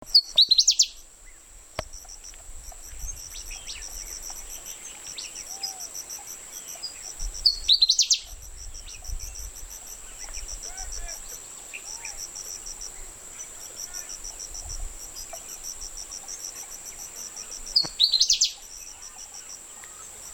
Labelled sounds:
Pale-footed Bush Warbler (Urosphena pallidipes)
- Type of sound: song
- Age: adult
- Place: Mongyai, Lashio, Shan, Myanmar
- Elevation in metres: 1000
- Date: 2023-06-02 12:30